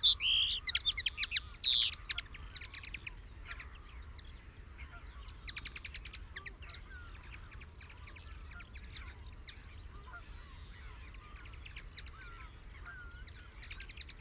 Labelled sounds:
Common Linnet (Linaria cannabina)